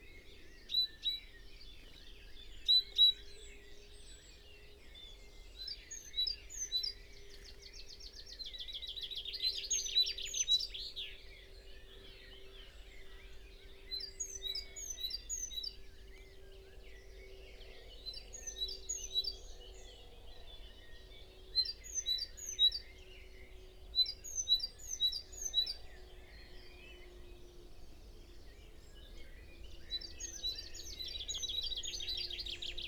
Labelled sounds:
Great Tit (Parus major)
- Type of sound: call
- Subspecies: newtoni
- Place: Ryedale District (near West Lutton), North Yorkshire, England, United Kingdom
- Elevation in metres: 100
- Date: 2021-05-18 07:07